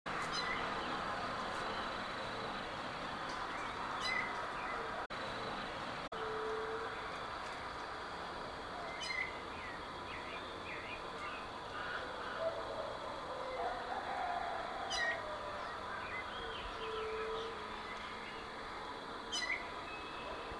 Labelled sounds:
Creamy-bellied Thrush (Turdus amaurochalinus)
- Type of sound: call
- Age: adult
- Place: Foz do Iguaçu, Foz do Iguaçu, Paraná, Brazil
- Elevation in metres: 180
- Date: 2020-08-01 07:00